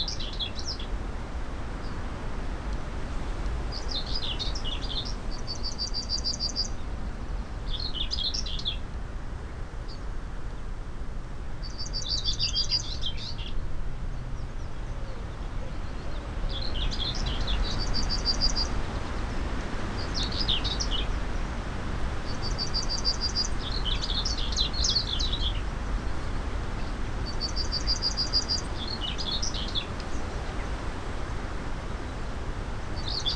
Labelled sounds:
Common Chiffchaff (Phylloscopus collybita)